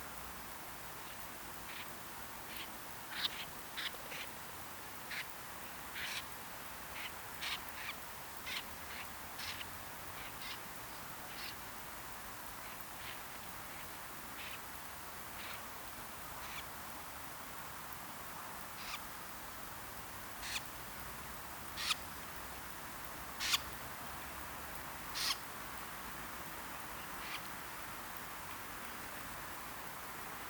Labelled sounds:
Common Snipe (Gallinago gallinago)
- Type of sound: flight call, nocturnal flight call
- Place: Gif-sur-Yvette, Essonne, Île-de-France, France
- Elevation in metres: 60
- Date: 2020-12-08 17:30